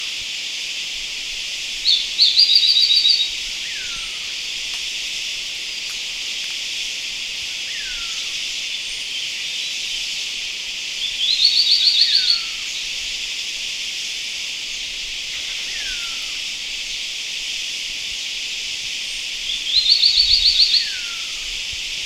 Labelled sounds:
White-spectacled Warbler (Phylloscopus intermedius)
- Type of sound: song
- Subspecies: ocularis
- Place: Mount Lang Bian, Lạc Dương, Lâm Đồng, Vietnam
- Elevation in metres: 1900
- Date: 2018-03-29 08:45